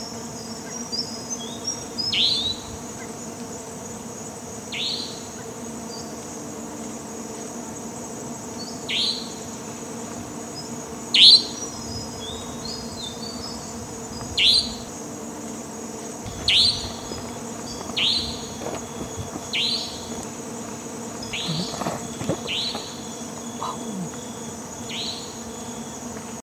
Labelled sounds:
Savanna Nightjar (Caprimulgus affinis)